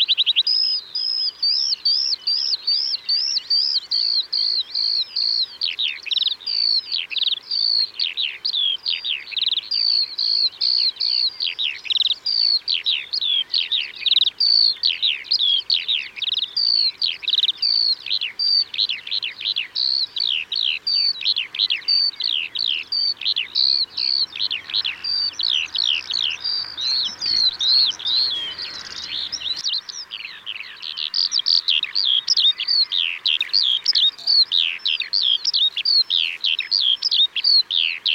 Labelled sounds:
Eurasian Skylark (Alauda arvensis)
- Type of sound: song